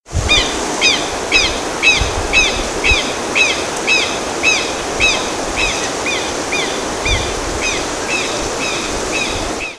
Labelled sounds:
Southern Lapwing (Vanellus chilensis)
- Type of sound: song
- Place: Bairro do Guaraú, Peruíbe, São Paulo State, Brazil
- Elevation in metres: 5
- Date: 2012-08-03 11:00